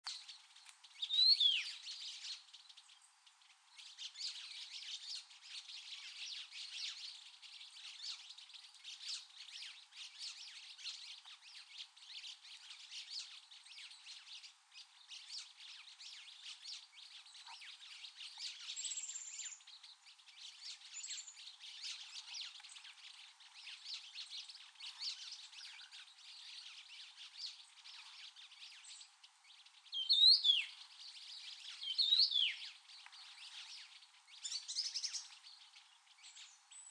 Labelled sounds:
Taiwan Yuhina (Yuhina brunneiceps)
- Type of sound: call
- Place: Tai'an Township, Miaoli County, Taiwan Province, Taiwan
- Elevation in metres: 1300
- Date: 2018-03-29 06:30